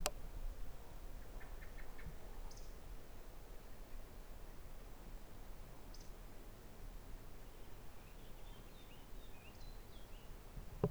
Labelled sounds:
Eurasian Woodcock (Scolopax rusticola)
- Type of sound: song
- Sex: male
- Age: adult
- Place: Casas da Cascata, Portugal
- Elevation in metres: 70
- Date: 2023-05-18 21:28